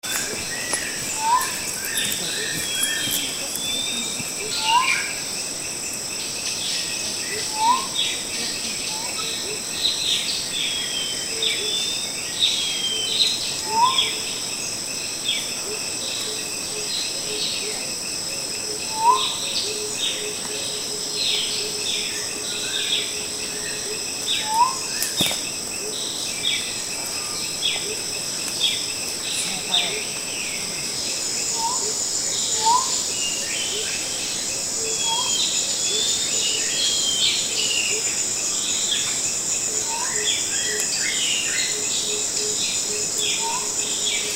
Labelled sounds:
Many-colored Bushshrike (Chlorophoneus multicolor)
- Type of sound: song
- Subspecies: multicolor
- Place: Atewa Range, Sagyimase, Ghana
- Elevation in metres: 500
- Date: 2010-03-10
- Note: Moving through a vine tangle just below the canopy